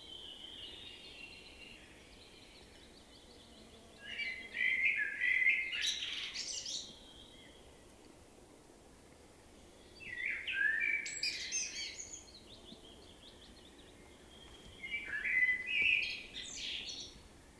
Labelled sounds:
Common Blackbird (Turdus merula)
- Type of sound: song